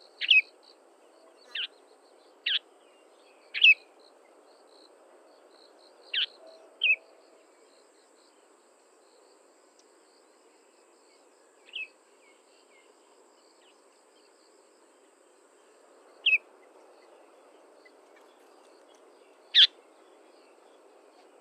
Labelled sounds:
Sooty-headed Bulbul (Pycnonotus aurigaster)
- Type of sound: call